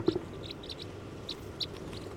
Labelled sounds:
Red Crossbill (Loxia curvirostra)
- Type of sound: flight call
- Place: Carolles, Manche, Normandie, France
- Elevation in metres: 40
- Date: 2021-10-04 11:00